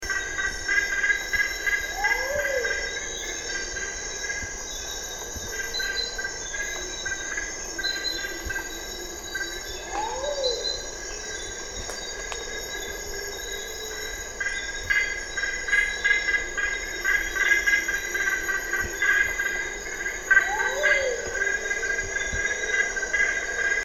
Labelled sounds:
Long-tailed Potoo (Nyctibius aethereus)
- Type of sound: song
- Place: Trairão, Para, Brazil
- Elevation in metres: 110
- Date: 2013-09-18 05:00